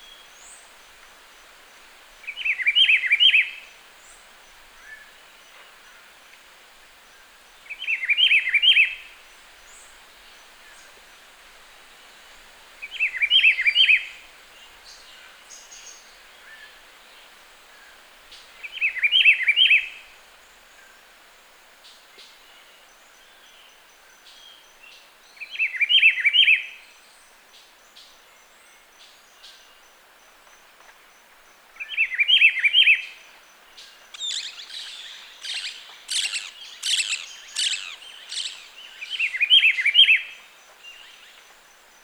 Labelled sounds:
Rufous-browed Peppershrike (Cyclarhis gujanensis)
- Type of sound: canto